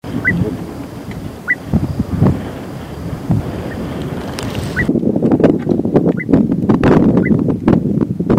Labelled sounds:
Inland Dotterel (Peltohyas australis)
- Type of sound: call
- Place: near Deniliquin, Australia
- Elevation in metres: 100
- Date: 2015-01-29 23:30